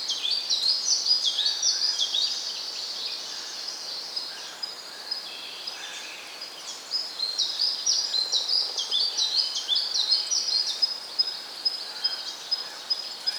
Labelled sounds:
Common Chiffchaff (Phylloscopus collybita)
- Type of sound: song